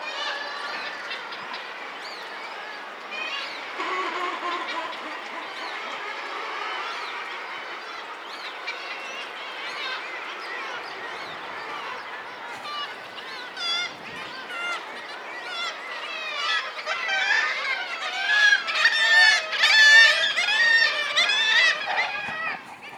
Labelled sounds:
Thick-billed Murre (Uria lomvia)